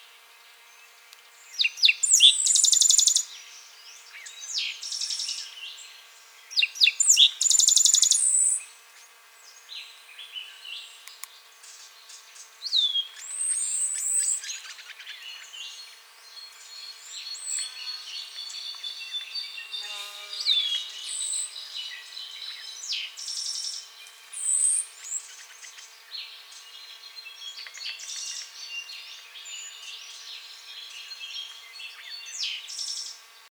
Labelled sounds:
Collared Towhee (Pipilo ocai)
- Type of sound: song